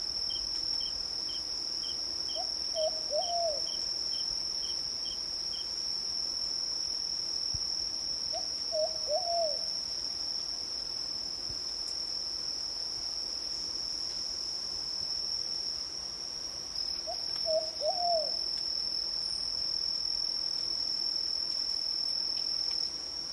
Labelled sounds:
Plumbeous Pigeon (Patagioenas plumbea)
- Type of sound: song